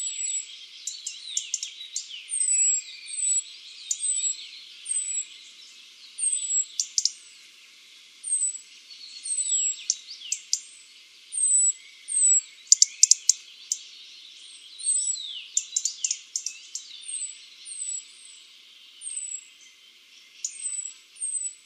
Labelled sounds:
European Robin (Erithacus rubecula)
- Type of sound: alarm call